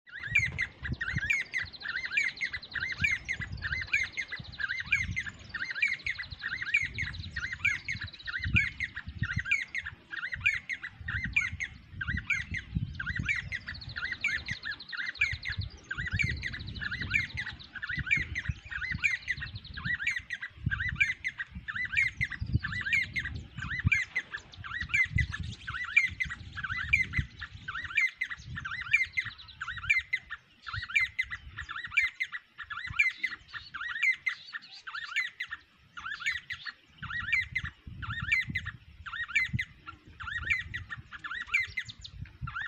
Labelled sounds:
D'Arnaud's Barbet (Trachyphonus darnaudii)
- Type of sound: song
- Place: Mandegee farm, oloitoktok, Kenya
- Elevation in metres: 1500
- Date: 2020-11-11 9:39